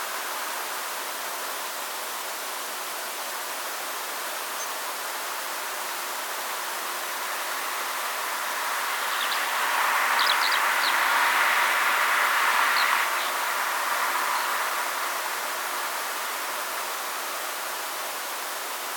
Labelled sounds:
Eurasian Skylark (Alauda arvensis)
- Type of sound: nocturnal flight call